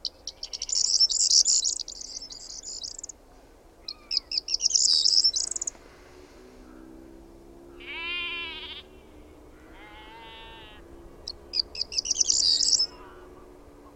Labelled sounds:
Corn Bunting (Emberiza calandra)
- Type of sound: song